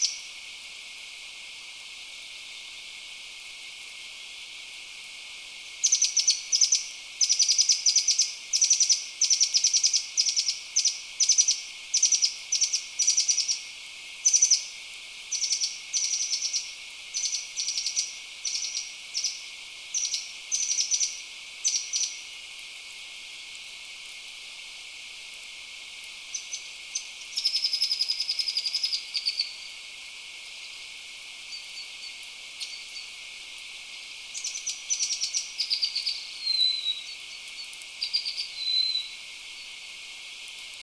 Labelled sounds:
Yellowhead (Mohoua ochrocephala)
- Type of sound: song